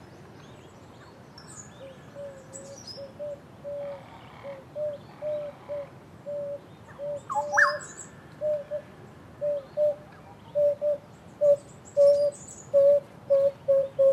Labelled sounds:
Emerald-spotted Wood Dove (Turtur chalcospilos)
- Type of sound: call
- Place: Port Alfred, Western District, Eastern Cape, South Africa
- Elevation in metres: 130
- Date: 2019-03-30 09:00